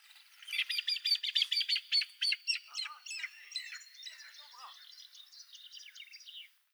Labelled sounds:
Barbary Partridge (Alectoris barbara)
- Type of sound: call
- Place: Route d'Oukaimeden, Al Haouz, Morocco
- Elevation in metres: 1700
- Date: 2017-05-12 06:30
- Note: Calls by one or two birds after taking off